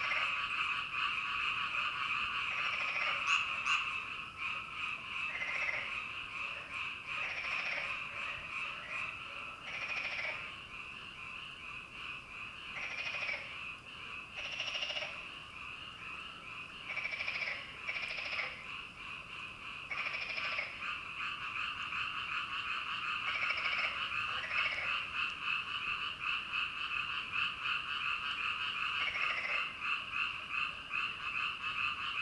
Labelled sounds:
Lemon-Yellow Tree Frog (Hyla savignyi)
- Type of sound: advertisement call